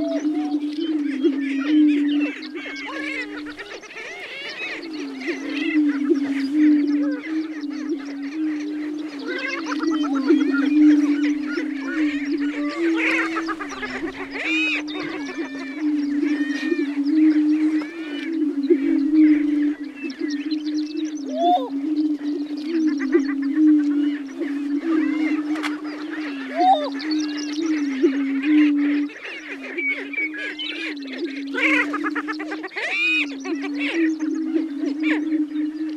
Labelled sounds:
Greater Prairie Chicken (Tympanuchus cupido)
- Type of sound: song